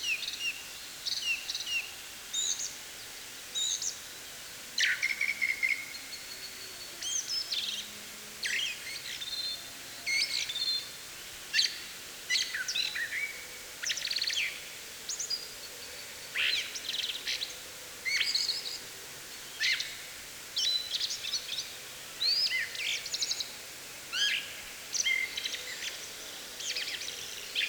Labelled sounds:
Song Thrush (Turdus philomelos)
- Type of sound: song